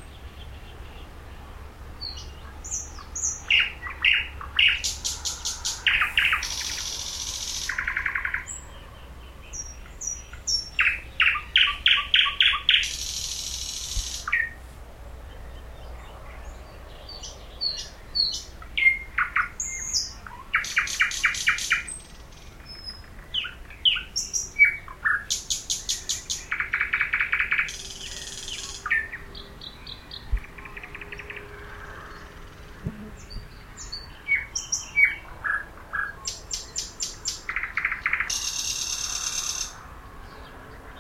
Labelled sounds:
Thrush Nightingale (Luscinia luscinia)
- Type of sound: song